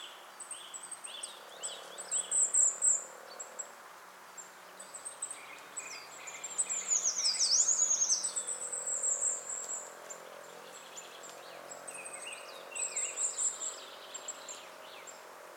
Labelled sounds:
Eurasian Treecreeper (Certhia familiaris)